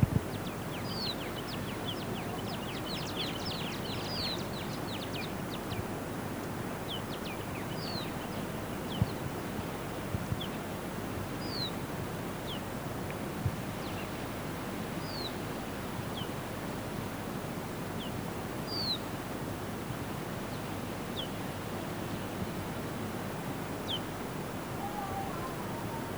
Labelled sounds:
Bolivian Blackbird (Oreopsar bolivianus)
- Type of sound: call